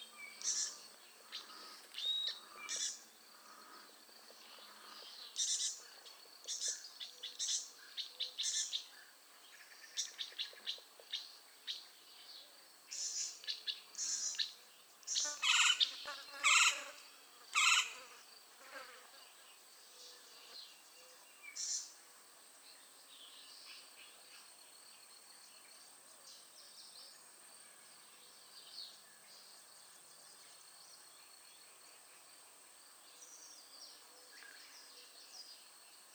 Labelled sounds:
Northern Beardless Tyrannulet (Camptostoma imberbe)
- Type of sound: call